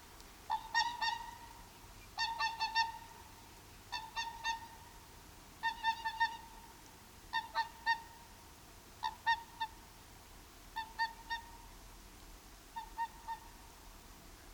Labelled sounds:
Whooper Swan (Cygnus cygnus)
- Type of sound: flight call